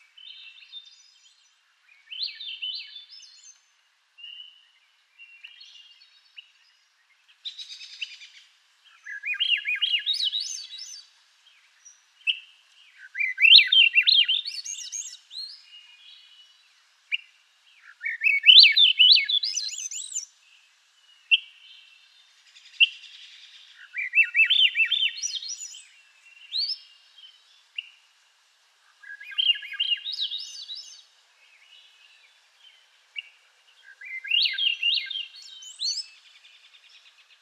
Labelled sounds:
Swainson's Thrush (Catharus ustulatus)